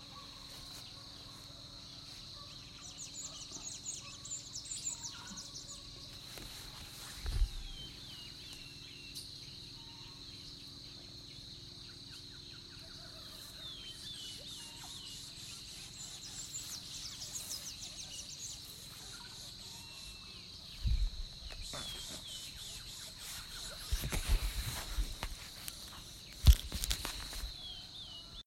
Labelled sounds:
Chestnut-crowned Becard (Pachyramphus castaneus)
- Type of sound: song